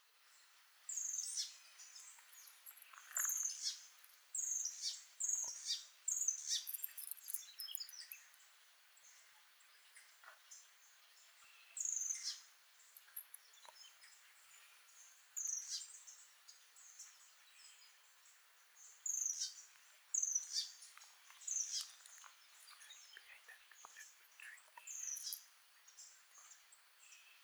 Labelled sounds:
Rufous-browed Wren (Troglodytes rufociliatus)
- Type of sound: call, song
- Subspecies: rufociliatus
- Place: Finca El Pilar, San Cristobal El Bajo, Sacatepequez, Guatemala
- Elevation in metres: 1700
- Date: 2017-11-04 11:00